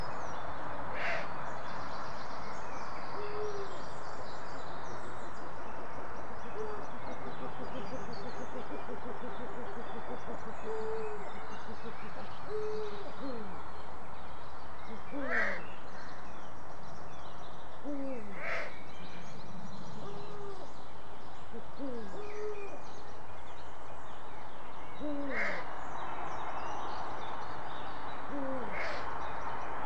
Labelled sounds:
Eurasian Eagle-Owl (Bubo bubo)
- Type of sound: call, song
- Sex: female, male
- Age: adult
- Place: Flüh, Dorneck, Solothurn, Switzerland
- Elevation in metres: 420
- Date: 2020-03-08 18:30